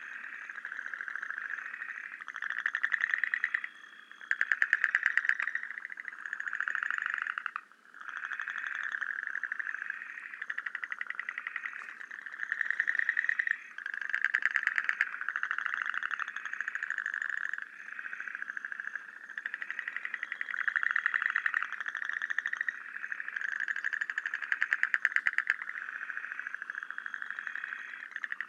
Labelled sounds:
Painted Burrowing Frog (Neobatrachus sudelli)
- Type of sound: advertisement call